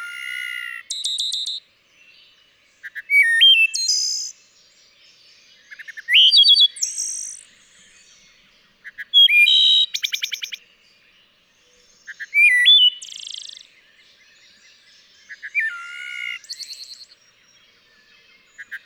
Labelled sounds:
Wood Thrush (Hylocichla mustelina)
- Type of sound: dawn song